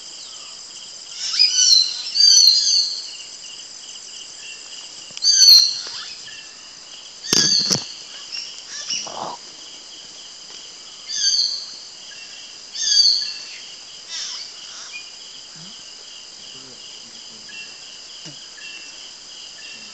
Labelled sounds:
Southern Hill Myna (Gracula indica)
- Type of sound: call